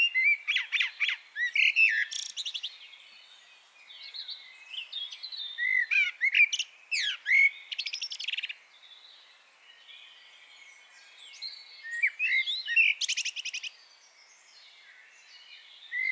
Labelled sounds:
Common Blackbird (Turdus merula)
- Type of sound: song